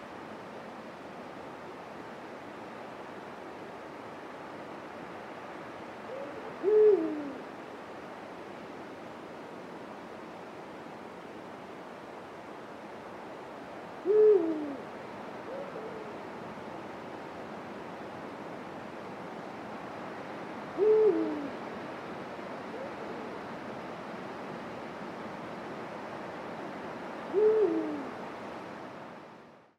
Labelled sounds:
Eurasian Eagle-Owl (Bubo bubo)